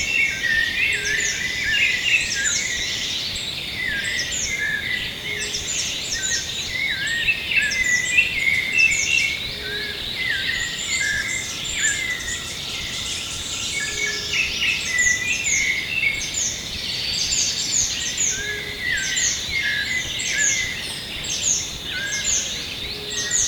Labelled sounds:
Rufous-bellied Thrush (Turdus rufiventris)
- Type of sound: song